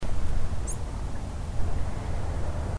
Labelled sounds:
Cinnamon Warbling Finch (Poospiza ornata)
- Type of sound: call
- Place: Aeropuerto de la ciudad de La Rioja, prov. La Rioja, Argentina
- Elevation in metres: 200
- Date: 2012-04-24